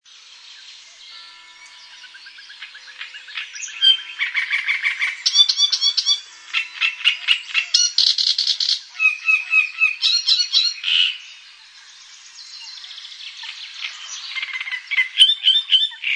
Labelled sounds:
Great Reed Warbler (Acrocephalus arundinaceus)
- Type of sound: song
- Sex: male
- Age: adult
- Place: Rëmerschen, Réimech, Distrikt Gréiwemaacher, Luxembourg
- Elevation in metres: 150
- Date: 2006-06-05 08:15